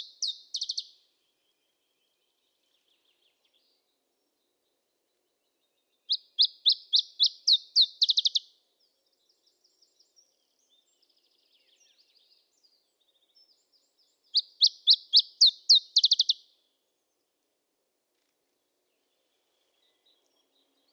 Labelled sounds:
Iberian Chiffchaff (Phylloscopus ibericus)
- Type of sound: song